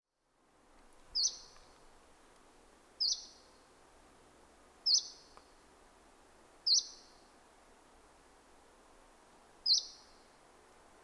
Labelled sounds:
Canary Islands Chiffchaff (Phylloscopus canariensis)
- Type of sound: call
- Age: adult
- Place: Isla de la Palma (near Barrial de Arriba), Santa Cruz de Tenerife, Canarias, Spain
- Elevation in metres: 1300
- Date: 2022-04-23 12:00
- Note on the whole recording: Bird perched on a pinus tree. Habitat: pinus forest